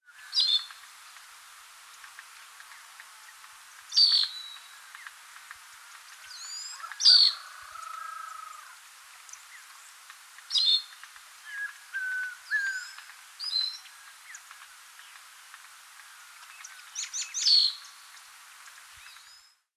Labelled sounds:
Andean Slaty Thrush (Turdus nigriceps)
- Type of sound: call
- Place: Abra Porculla, Piura, Peru
- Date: 2007-12-26 08:00